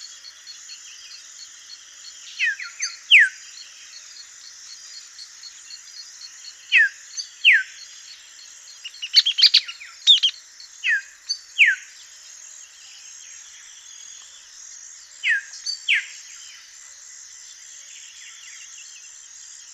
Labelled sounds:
Mouse-colored Tyrannulet (Phaeomyias murina)
- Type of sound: song